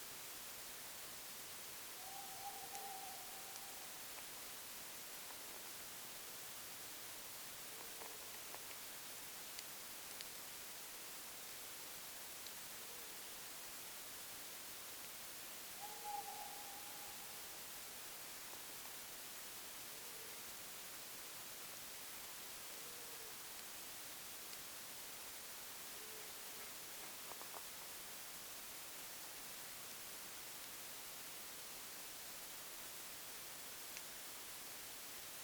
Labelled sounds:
Tawny Owl (Strix aluco)
- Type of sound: song